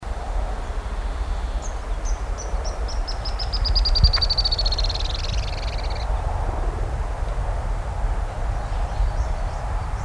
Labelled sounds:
Rusty-vented Canastero (Asthenes dorbignyi)
- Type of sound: song
- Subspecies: dorbignyi
- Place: Salta: 1 km S Incahuasi, RN 51, Argentina
- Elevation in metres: 2240
- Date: 2022-12-23 07:00
- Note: nesting in large cactus